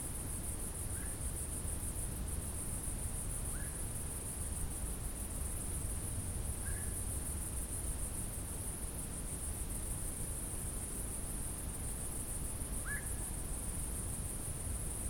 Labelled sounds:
Black-crowned Night Heron (Nycticorax nycticorax)
- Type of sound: nocturnal flight call
- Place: Lübben, Kreis LDS, Germany
- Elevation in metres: 50
- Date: 2022-09-12 22:02